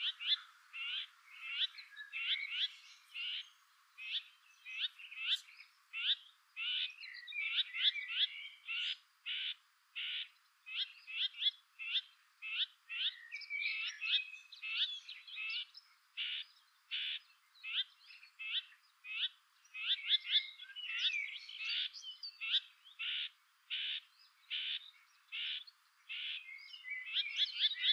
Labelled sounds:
Common Whitethroat (Curruca communis)
- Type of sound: call
- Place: Oder-Spree (near Heidesee), Brandenburg, Germany
- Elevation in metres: 40
- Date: 2023-05-28 09:29